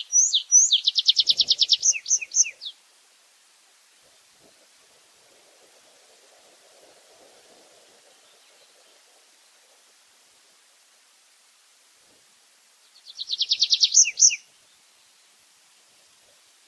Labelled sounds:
Tree Pipit (Anthus trivialis)
- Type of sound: song